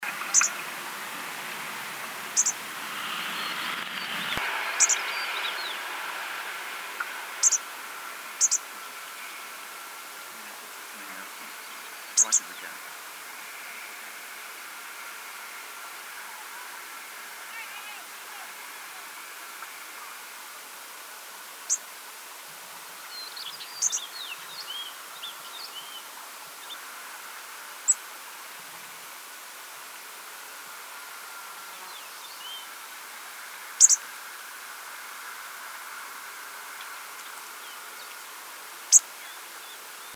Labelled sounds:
White-browed Tit-warbler (Leptopoecile sophiae)
- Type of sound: call
- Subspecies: obscurus
- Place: SW of Hong Yuan, Sichuan, China
- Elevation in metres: 3500
- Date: 2014-06-08 11:38
- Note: Stunted high-altitude vegetation